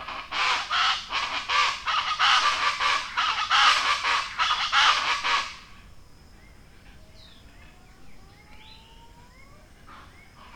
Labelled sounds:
Chaco Chachalaca (Ortalis canicollis)
- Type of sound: call